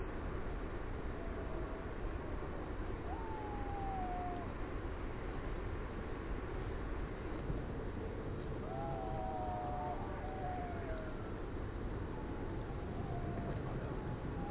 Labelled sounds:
Zino's Petrel (Pterodroma madeira)
- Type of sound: duet, song
- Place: Pico do Arieiro, Madeira, Portugal
- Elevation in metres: 1700
- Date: 2022-07-04 23:00